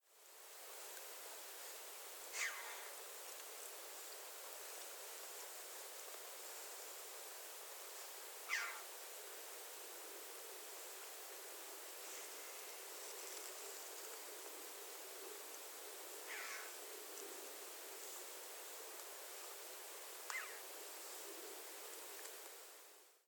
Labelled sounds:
Red-billed Chough (Pyrrhocorax pyrrhocorax)
- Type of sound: flight call
- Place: Torgnon, Aosta Valley, Aosta, Italy
- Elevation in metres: 2100
- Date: 2022-01-23 12:23